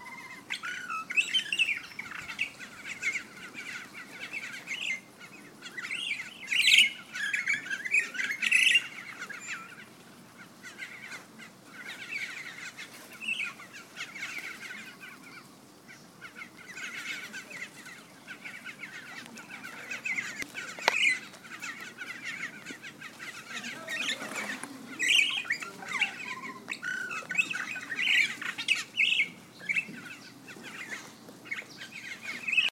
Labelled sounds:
Pale-winged Starling (Onychognathus nabouroup)
- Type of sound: alarm call
- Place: Ais-Ais, Karas Region, Namibia
- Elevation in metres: 220
- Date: 2019-11-10 07:30